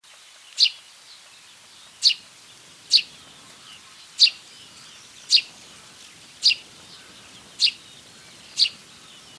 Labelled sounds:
Eurasian Tree Sparrow (Passer montanus)
- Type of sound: call
- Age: adult
- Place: Gülpe, village, Germany
- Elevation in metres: 30
- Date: 2021-03-31 11:31
- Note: Trees near path to lock